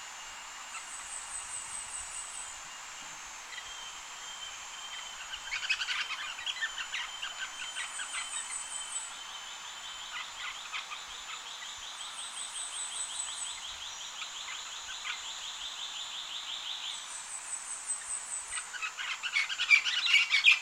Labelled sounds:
Panamanian Flycatcher (Myiarchus panamensis)
- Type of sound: call